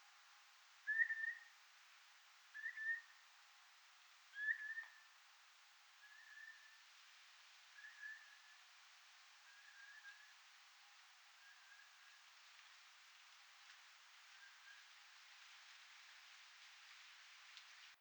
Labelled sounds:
Eurasian Curlew (Numenius arquata)
- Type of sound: flight call